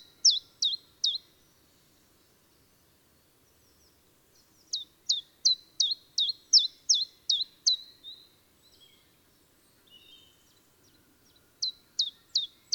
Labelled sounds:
Common Chiffchaff (Phylloscopus collybita)
- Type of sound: song